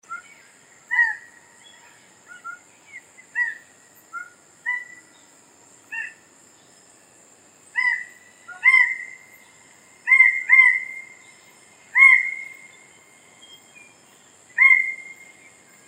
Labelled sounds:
Red Bird-of-paradise (Paradisaea rubra)
- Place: Waigeo, Raja Ampat Islands, West Papua, Indonesia
- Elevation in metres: 120
- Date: 2009-07-29 06:56